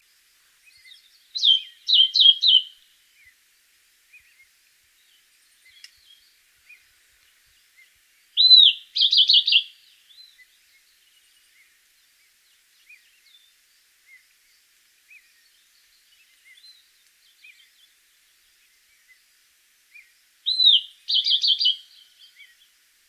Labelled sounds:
Slaty Brushfinch (Atlapetes schistaceus)
- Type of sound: song
- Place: Carpish Tunnel, Huánuco, Peru
- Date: 2008-07-31 06:15
- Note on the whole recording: ID certainty 100%. (Archiv. tape 534 side A track 40 seq. A)